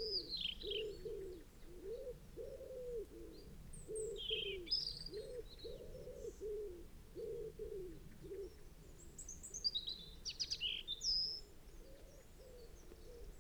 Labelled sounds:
European Robin (Erithacus rubecula)
- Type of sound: song